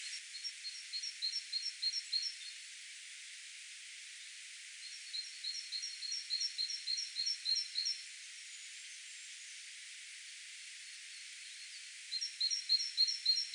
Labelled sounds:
Great Tit (Parus major)
- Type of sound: call
- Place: Siebentischwald, Augsburg, Bavarian Swabia, Bavaria(katta 1), Germany
- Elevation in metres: 500
- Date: 2016-02-14 10:30
- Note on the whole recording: "call-likley 'glassy bell' " -- in mixed forest -- sound was trapped